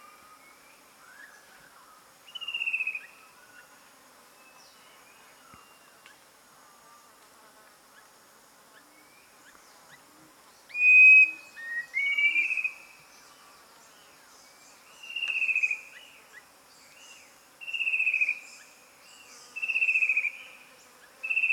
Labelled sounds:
Chestnut-breasted Cuckoo (Cacomantis castaneiventris)
- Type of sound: call